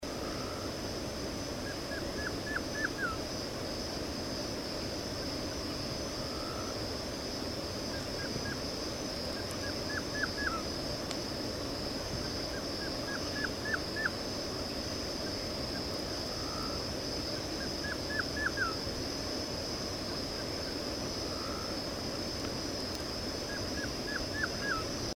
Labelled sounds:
Least Nighthawk (Chordeiles pusillus)
- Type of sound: song
- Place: Ciudad Pérdida/ Puerto Santander, Amazonas, Colombia
- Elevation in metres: 320
- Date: 2022-02-18 05:30